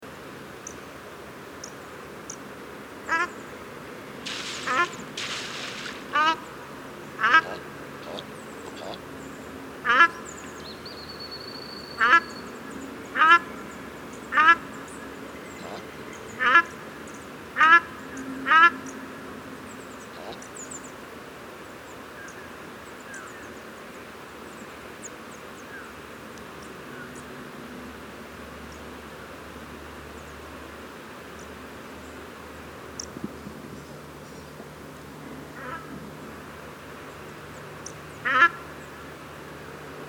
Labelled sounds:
Australian Shelduck (Tadorna tadornoides)
- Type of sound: call
- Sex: female
- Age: adult
- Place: Latrobe, Latrobe Council, Tasmania, Australia
- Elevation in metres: 10
- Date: 2020-06-02 10:00
- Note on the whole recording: Male calls in the background